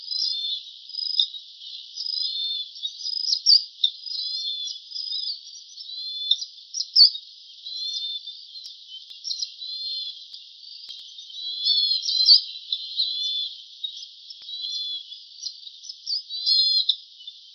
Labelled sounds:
Yellow-bellied Prinia (Prinia flaviventris)
- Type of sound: call
- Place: Muang Pattaya, Amphoe Bang Lamung, Chang Wat Chon Buri, Thailand
- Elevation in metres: 40
- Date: 2017-02-02 17:30
- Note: Calls recorded in the distance in a swamp area. Perhaps a Bronze-winged Jacana (Metopidius indicus)? Thank you in advance for your help. Bernard BOUSQUET Identification by Peter Ericsson